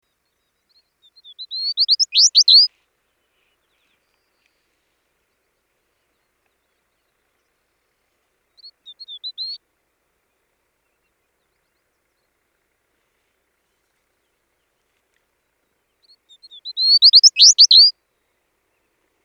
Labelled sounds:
Smith's Longspur (Calcarius pictus)
- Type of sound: song
- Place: Surfbird Mountain, Dempster Highway KM 98, Yukon, Canada
- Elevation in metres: 1200
- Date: 2014-06-05 23:00